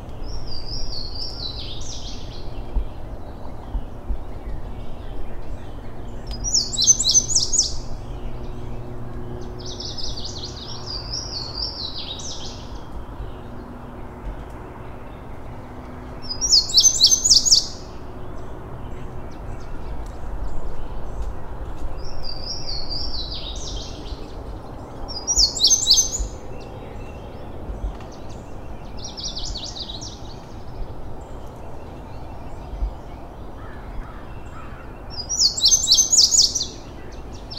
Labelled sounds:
Indigo Bunting (Passerina cyanea)
- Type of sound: song